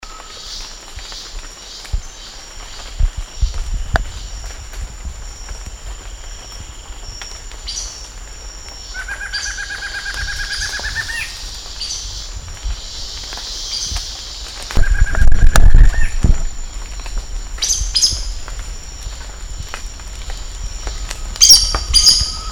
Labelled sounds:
Black-crowned Antshrike (Thamnophilus atrinucha)
- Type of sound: song
- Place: La Selva Biological Station, Sarapiqui, Heredia, Costa Rica
- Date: 2009-07-06 6:42